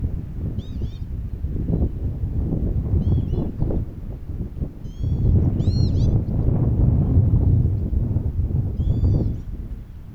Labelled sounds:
Northern Lapwing (Vanellus vanellus)
- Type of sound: call
- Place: Askernish, Na h-Eileanan an Iar, Scotland, United Kingdom
- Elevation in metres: 0
- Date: 2020-08-21 19:20
- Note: Comments: A flock of birds. Recording modifications: No edits. Recorded using Olympus LS-P1. Habitat (inc. vegetation and level): Crofting field near a machair meadow. Birds on the ground. Behaviour: Calling while feeding on the field. Sex (with ID cues): None. Weather and other conditions: Clear evening. Comments on other birds: None